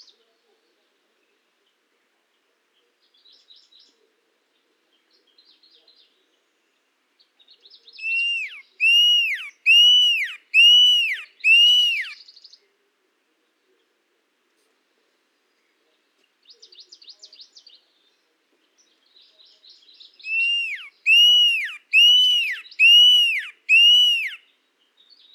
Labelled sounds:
Chinese Babax (Pterorhinus lanceolatus)
- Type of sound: song